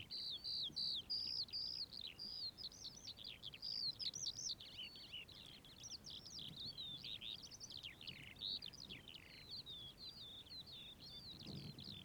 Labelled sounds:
Eurasian Skylark (Alauda arvensis)
- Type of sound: song